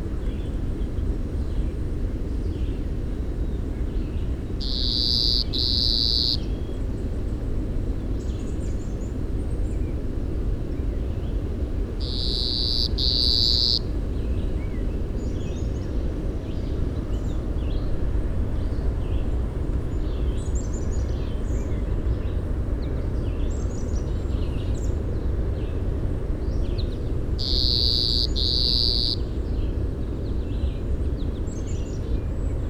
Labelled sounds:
Clay-colored Sparrow (Spizella pallida)
- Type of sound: song